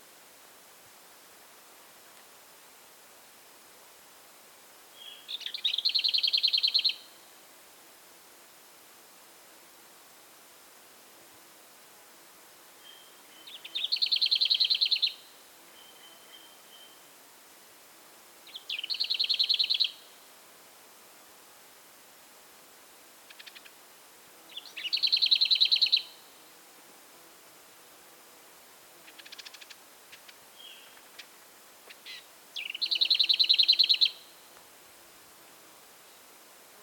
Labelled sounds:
Lesser Whitethroat (Curruca curruca)
- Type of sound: song